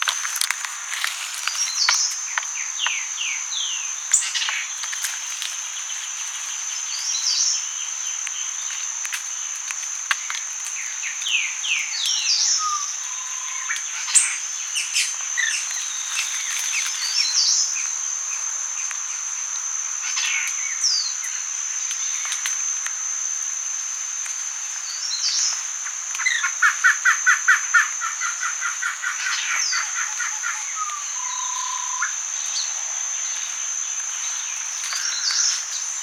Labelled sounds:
Isthmian Wren (Cantorchilus elutus)
- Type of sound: song
- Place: Radisson Summit Hotel, Panamá, Panama
- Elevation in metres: 110
- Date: 2018-03-25 07:40
- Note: Recording filtered and amplified 4x. Isthmian Wren sings at 0:01, 0:06, 0:11, 0:16, 0:24, and 0:34. An unseen, unidentified bird (manakin?, or maybe slaty-headed tody-flycatcher) calls at 0:15 and 0:26. Compare to xc262306 and xc121225